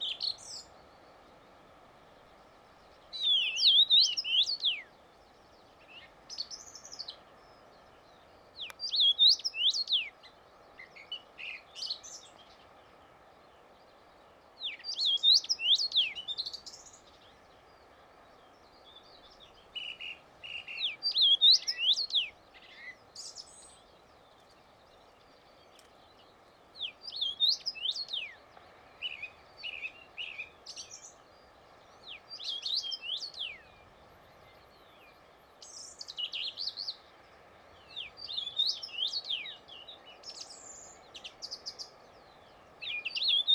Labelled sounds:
Common Rosefinch (Carpodacus erythrinus)